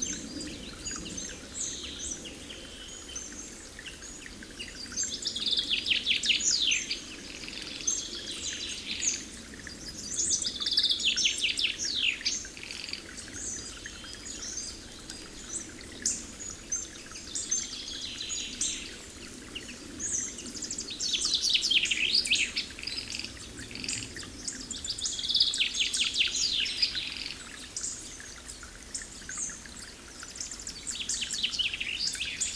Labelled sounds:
Hawfinch (Coccothraustes coccothraustes)
- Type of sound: song